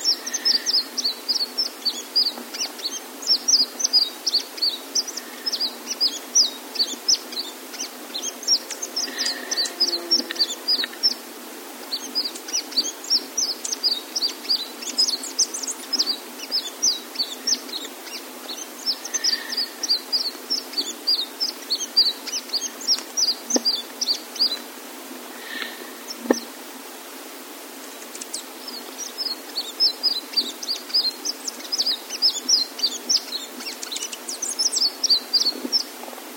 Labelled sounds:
Moustached Flowerpiercer (Diglossa mystacalis)
- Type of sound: song